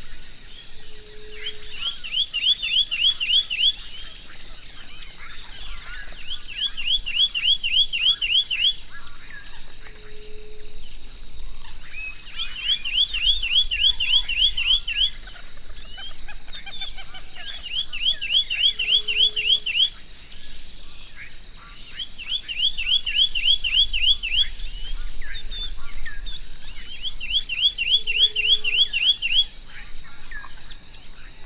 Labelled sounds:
Lemon-chested Greenlet (Hylophilus thoracicus)
- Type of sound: song